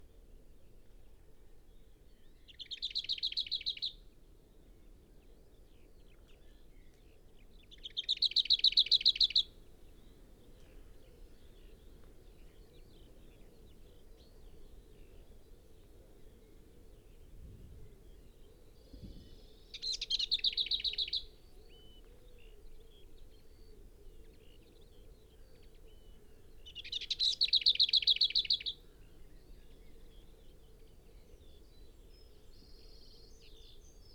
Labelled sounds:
Lesser Whitethroat (Curruca curruca)
- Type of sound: song
- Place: Ryedale District (near West Lutton), North Yorkshire, England, United Kingdom
- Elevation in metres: 100
- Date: 2016-05-01 06:51